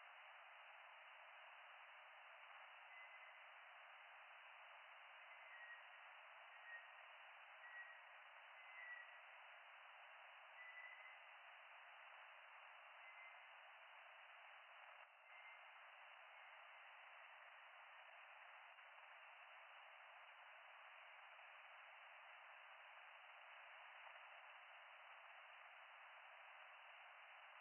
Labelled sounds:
Bartlett's Tinamou (Crypturellus bartletti)
- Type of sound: call